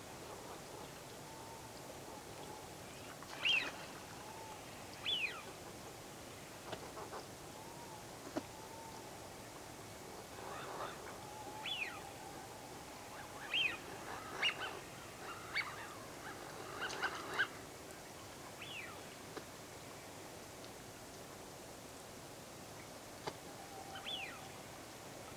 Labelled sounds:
Eurasian Wigeon (Mareca penelope)
- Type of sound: call